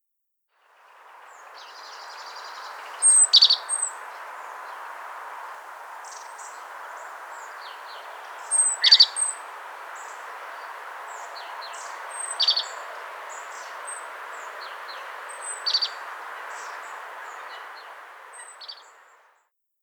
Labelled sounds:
Great Tit (Parus major)
- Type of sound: call
- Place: Laghetto del Frassino, Verona, Veneto, Italy
- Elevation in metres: 70
- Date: 2012-03-11 08:00